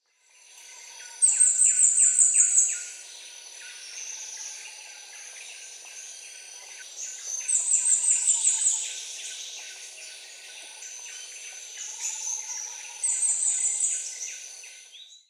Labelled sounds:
Yellow-breasted Flowerpecker (Prionochilus maculatus)
- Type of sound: song
- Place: Trail to Krung Ching Waterfall, Khao Luang National Park, Thailand
- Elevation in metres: 300
- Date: 2016-04-20 08:30